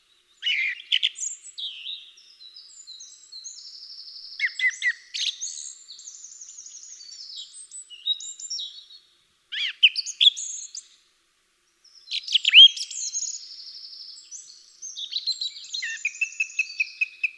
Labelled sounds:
Song Thrush (Turdus philomelos)
- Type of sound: song